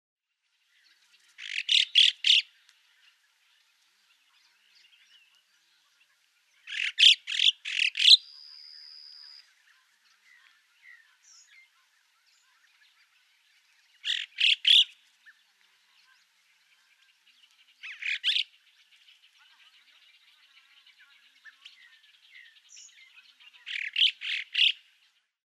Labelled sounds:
Shelley's Starling (Lamprotornis shelleyi)
- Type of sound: call
- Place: Negele - Yabello road, Ethiopia
- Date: 2015-12-14 8:00